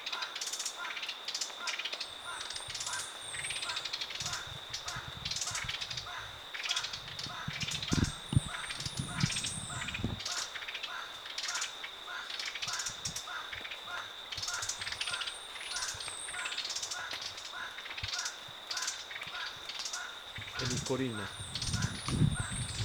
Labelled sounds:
Grey-breasted Wood Wren (Henicorhina leucophrys)